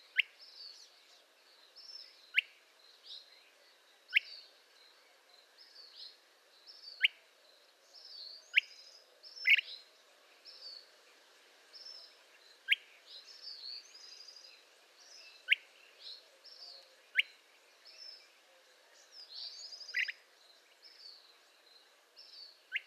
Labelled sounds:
Brown-crested Flycatcher (Myiarchus tyrannulus)